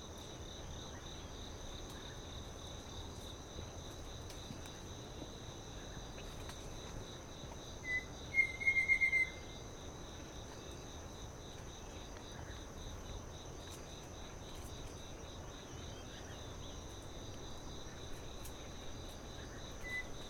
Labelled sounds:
Rufous-capped Babbler (Cyanoderma ruficeps)
- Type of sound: song